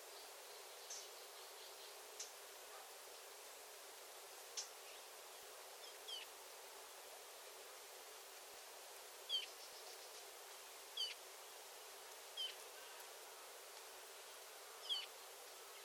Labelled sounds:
Eurasian Blackcap (Sylvia atricapilla)
- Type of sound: call